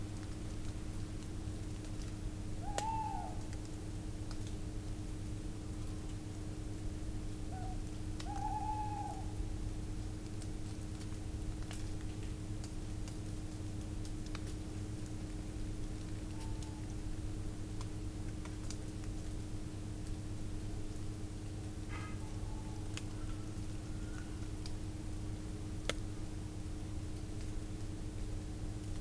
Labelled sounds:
Tawny Owl (Strix aluco)
- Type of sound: call
- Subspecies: aluco
- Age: adult
- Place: Ryedale District, (near Helperthorpe), North Yorkshire, England, United Kingdom
- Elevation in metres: 90
- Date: 2020-11-29 03:58
- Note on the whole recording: Tawny owl call ... dpa 4060s clipped to bag to Zoom F6 in crook of tree ... background noise from ... active farm ... rain ... rain drops ... etc ... taken from extended recording